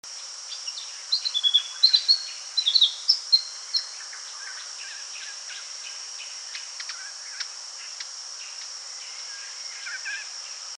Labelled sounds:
Olive Sunbird (Cyanomitra olivacea)
- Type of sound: song
- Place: Mokwazi Forest, nr Chibaka, Nkhata Bay, Northern Region, Malawi
- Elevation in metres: 600
- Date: 2015-12-03 07:05